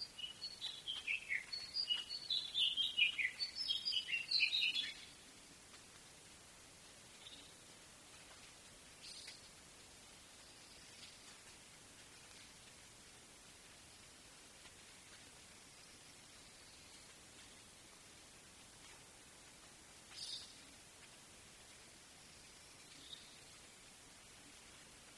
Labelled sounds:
White-browed Shortwing (Brachypteryx montana)
- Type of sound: song